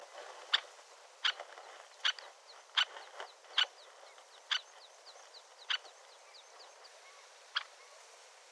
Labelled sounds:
Red-necked Phalarope (Phalaropus lobatus)
- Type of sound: call
- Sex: female
- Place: Kvaløya North, Tromsø, Troms, Norway
- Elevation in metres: 120
- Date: 2015-06-07 12:00
- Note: H6, Telinga stereo